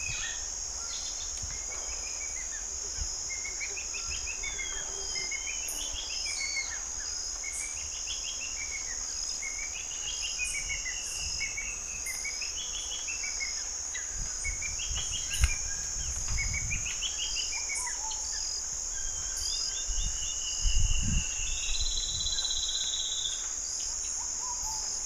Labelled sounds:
Guianan Streaked Antwren (Myrmotherula surinamensis)
- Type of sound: song
- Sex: male
- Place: Caracaraí, Roraima, Brazil
- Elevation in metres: 100
- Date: 2016-01-21 08:30